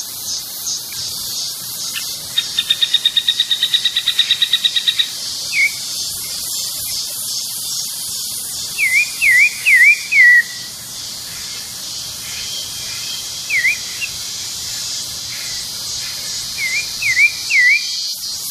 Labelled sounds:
Pale-breasted Thrush (Turdus leucomelas)
- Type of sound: song